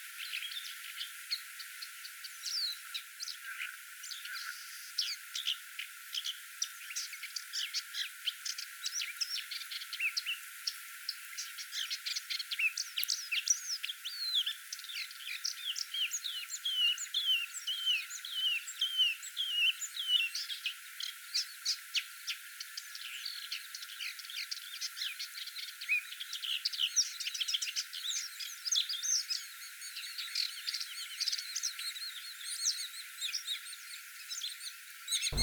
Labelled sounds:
Paddyfield Warbler (Acrocephalus agricola)
- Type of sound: song